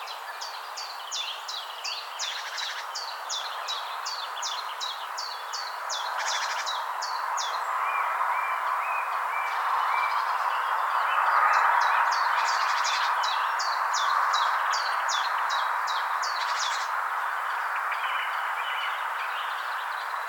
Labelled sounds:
Great Tit (Parus major)
- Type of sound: call